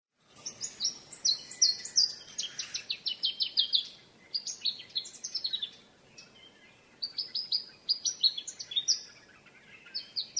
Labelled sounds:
Brown Woodland Warbler (Phylloscopus umbrovirens)
- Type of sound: song
- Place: Katcha camp area, Harenna Forest, Ethiopia
- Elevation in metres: 2400
- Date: 2011-02-07 07:20
- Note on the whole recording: Rather hesitant song for Brown Woodland Warbler, had us confused at first